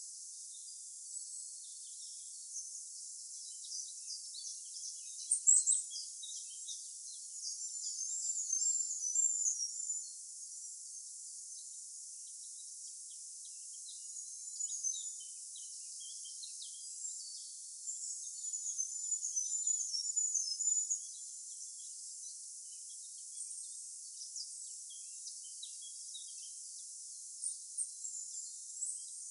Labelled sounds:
Goldcrest (Regulus regulus)
- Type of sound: song